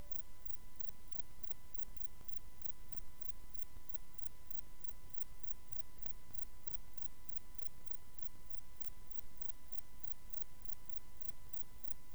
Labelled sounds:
Bog Bush-cricket (Metrioptera brachyptera)
- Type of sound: calling song
- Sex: male
- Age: adult
- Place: Laarder Wasmeer, 2013-08-03 loc.1, Netherlands
- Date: 2013-08-05 00:00
- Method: studio recording